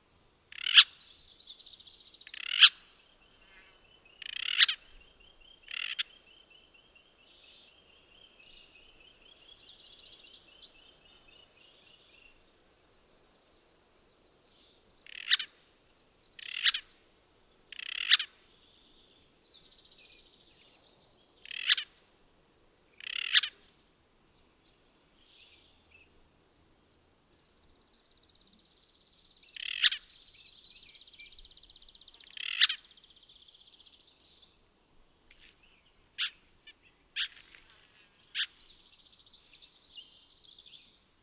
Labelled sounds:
White-throated Flycatcher (Empidonax albigularis)